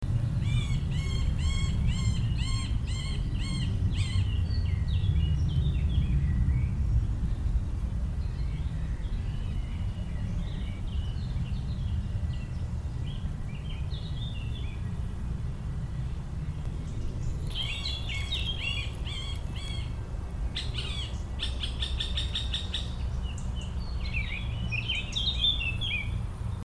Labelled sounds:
Middle Spotted Woodpecker (Dendrocoptes medius)
- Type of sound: song
- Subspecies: medius
- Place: Thoiry, Ain, France
- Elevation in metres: 540
- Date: 2007-06-28
- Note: Adult with young, territorial and excited calls